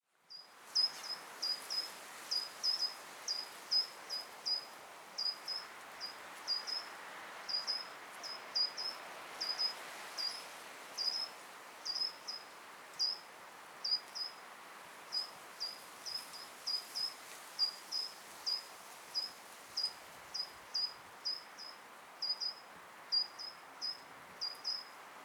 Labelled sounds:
Short-toed Treecreeper (Certhia brachydactyla)
- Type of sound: call
- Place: Le Val, Var, Provence-Alpes-Côte d'Azur, France
- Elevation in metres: 400
- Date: 2015-03-28 16:30
- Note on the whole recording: ZOOM H2n, high and low pass filter